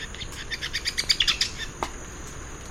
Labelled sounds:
Olive Honeyeater (Lichmera argentauris)
- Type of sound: call
- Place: Pulau Lusaolate, near Sawai, Seram, Indonesia
- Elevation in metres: 0
- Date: 2017-09-03 16:30